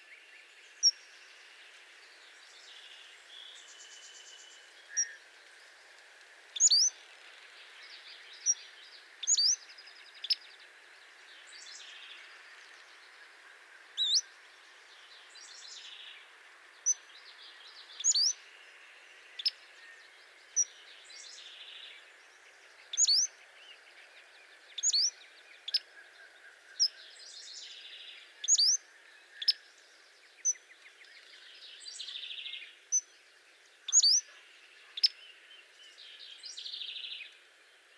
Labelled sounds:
Pacific-slope Flycatcher (Empidonax difficilis)